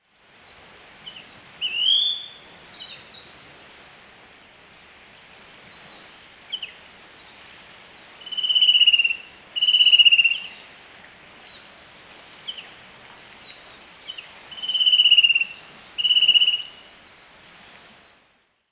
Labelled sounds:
Fan-tailed Cuckoo (Cacomantis flabelliformis)
- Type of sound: song
- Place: Liffey, Tasmania, Australia
- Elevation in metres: 440
- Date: 2014-11-20 07:00